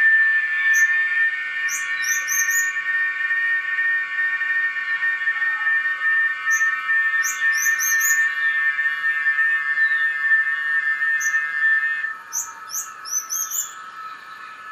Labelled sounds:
Crowned Slaty Flycatcher (Griseotyrannus aurantioatrocristatus)
- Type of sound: song